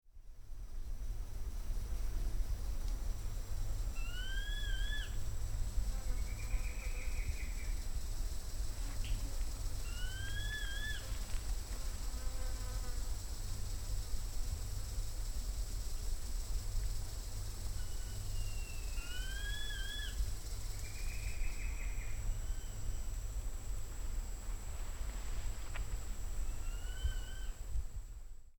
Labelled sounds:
Rufous-tailed Flatbill (Ramphotrigon ruficauda)
- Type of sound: song
- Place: Allpahuayo-Mishana Reserve, Loreto, Peru
- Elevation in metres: 100
- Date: 2008-10-03 12:00